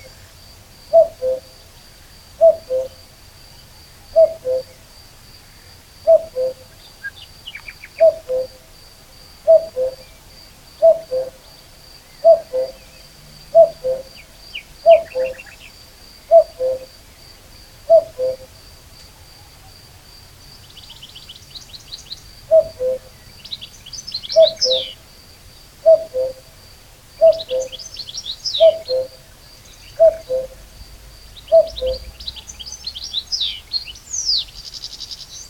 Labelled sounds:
Common Cuckoo (Cuculus canorus)
- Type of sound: song